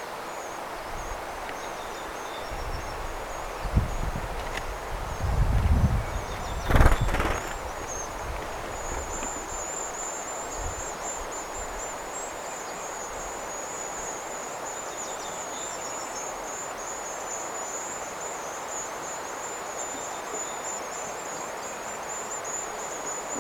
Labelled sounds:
Siberian Nuthatch (Sitta arctica)